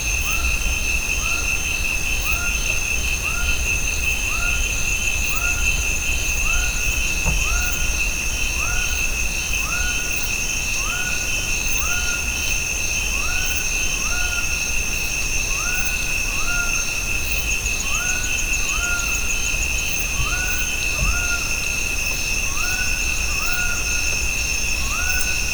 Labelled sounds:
Laughing Falcon (Herpetotheres cachinnans)
- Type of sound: song